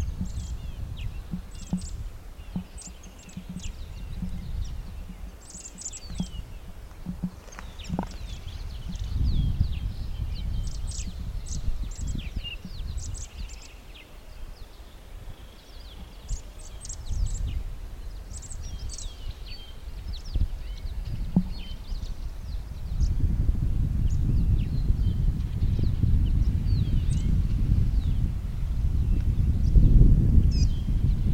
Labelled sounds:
Cape Penduline Tit (Anthoscopus minutus)
- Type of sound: call